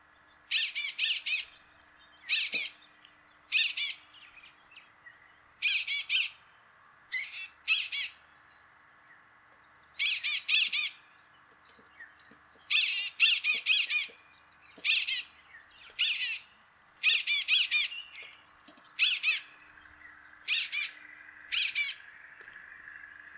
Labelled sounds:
Black-lored Babbler (Turdoides sharpei)
- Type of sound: call
- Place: Lake Naivasha Country Club, Naivasha, Kenya
- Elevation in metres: 1900
- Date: 2018-02-25 08:30